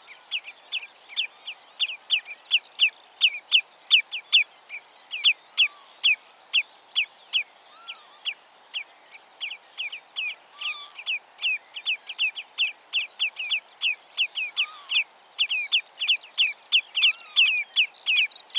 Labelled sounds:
Common Redshank (Tringa totanus)
- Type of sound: alarm call